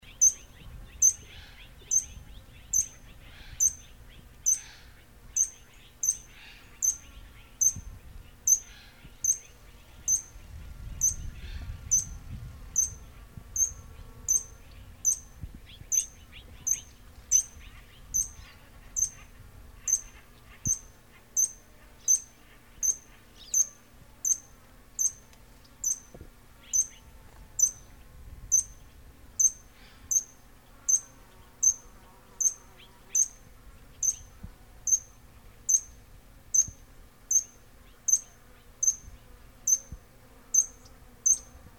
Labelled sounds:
Blue-throated Mountaingem (Lampornis clemenciae)
- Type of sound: song
- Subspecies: bessophilus
- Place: Portal, Arizona, United States
- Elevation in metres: 1400
- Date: 2006-01-28 11:45
- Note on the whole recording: unusual recording for involving song in winter (a resident bird)